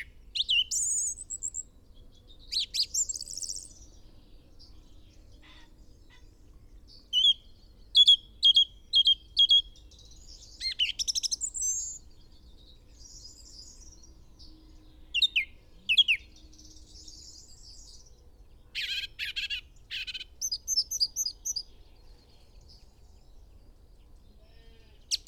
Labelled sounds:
Song Thrush (Turdus philomelos)
- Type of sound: song